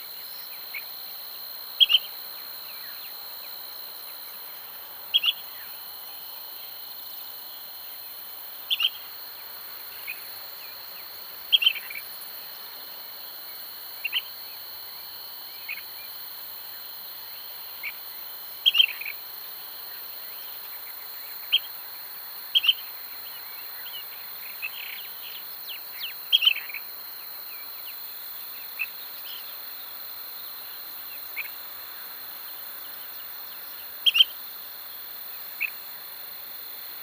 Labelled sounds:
Ash-throated Flycatcher (Myiarchus cinerascens)